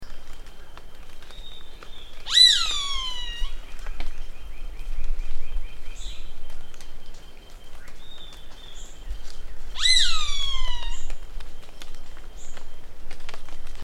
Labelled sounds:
Roadside Hawk (Rupornis magnirostris)
- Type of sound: call
- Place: Reserva Ecológica de Guapi Açu (REGUA), RJ, Brazil
- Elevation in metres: 30
- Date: 2014-08-06 07:05
- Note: Typical whine calls from bird along Sao Jose Trail north of main wetlands